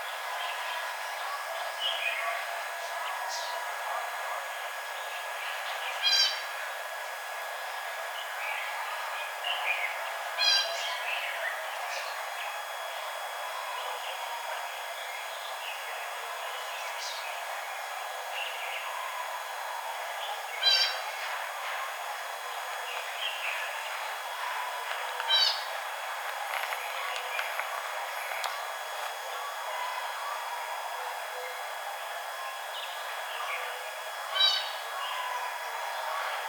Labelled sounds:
Grey-backed Camaroptera (Camaroptera brevicaudata)
- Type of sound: call